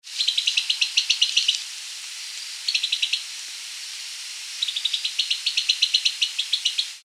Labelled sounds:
White-throated Tyrannulet (Mecocerculus leucophrys)
- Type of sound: call
- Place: Las Juntas, Catamarca, Argentina
- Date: 2003-02-25